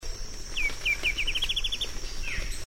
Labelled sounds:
Black-capped Becard (Pachyramphus marginatus)
- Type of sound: song
- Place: Reserva Natural da Vale - Linhares, Espirito Santo, Brazil
- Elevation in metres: 70
- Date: 2004-03-15 06:19